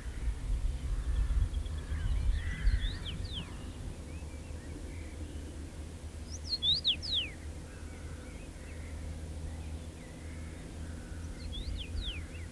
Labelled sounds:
Common Rosefinch (Carpodacus erythrinus)
- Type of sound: song